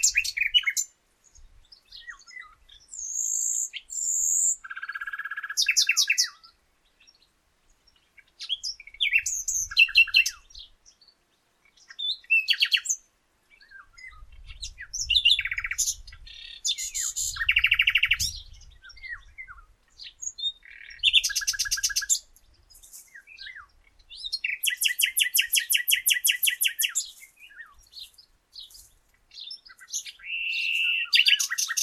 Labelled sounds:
Common Nightingale (Luscinia megarhynchos)
- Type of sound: song